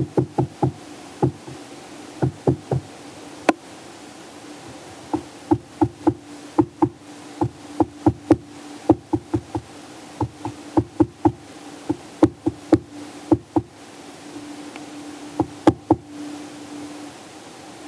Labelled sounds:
Black Woodpecker (Dryocopus martius)
- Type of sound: drumming